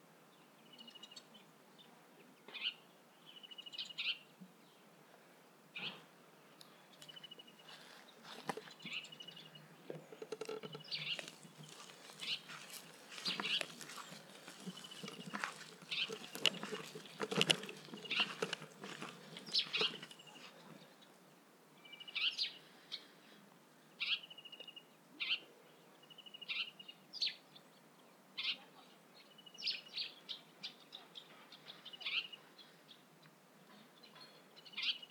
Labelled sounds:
House Sparrow (Passer domesticus)
- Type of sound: call